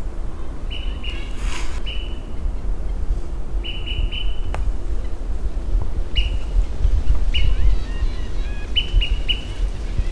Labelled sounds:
Olive-sided Flycatcher (Contopus cooperi)
- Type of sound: call